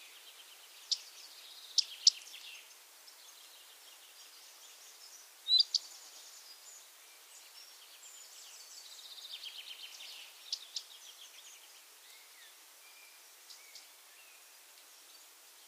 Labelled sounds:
Common Redstart (Phoenicurus phoenicurus)